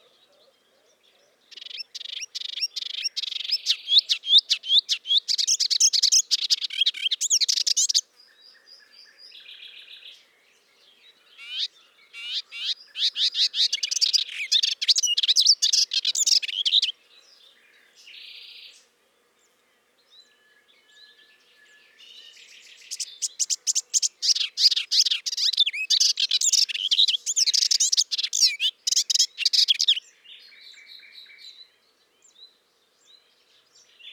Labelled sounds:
Melodious Warbler (Hippolais polyglotta)
- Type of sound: song